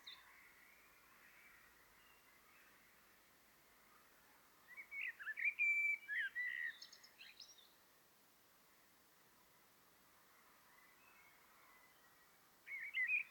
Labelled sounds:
Common Blackbird (Turdus merula)
- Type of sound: song